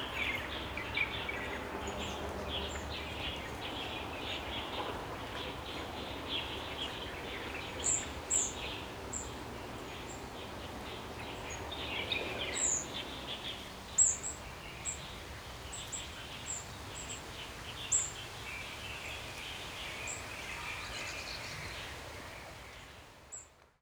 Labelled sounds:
Olive-backed Pipit (Anthus hodgsoni)